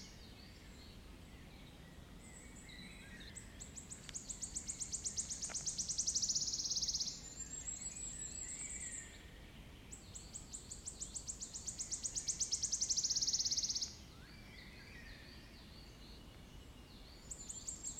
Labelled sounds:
Wood Warbler (Phylloscopus sibilatrix)
- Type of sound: song